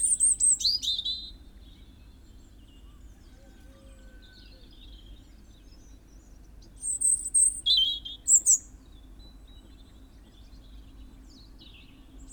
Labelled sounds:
European Robin (Erithacus rubecula)
- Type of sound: song